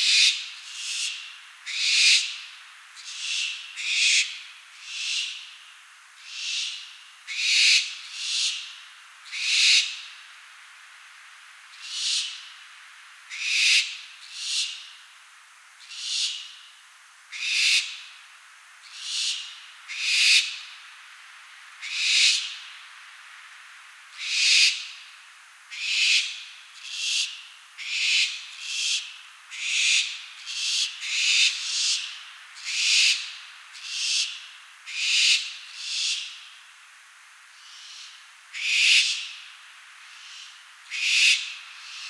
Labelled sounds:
American Barn Owl (Tyto furcata)
- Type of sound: call